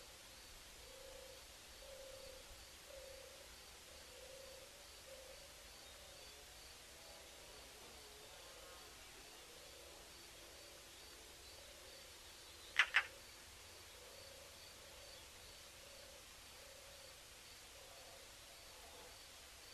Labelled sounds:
European Roller (Coracias garrulus)